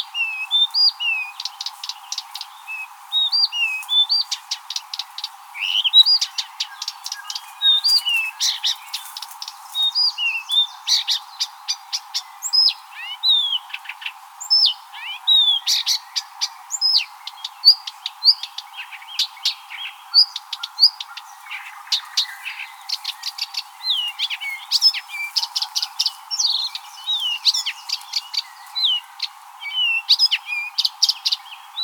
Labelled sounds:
Blyth's Reed Warbler (Acrocephalus dumetorum)
- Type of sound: song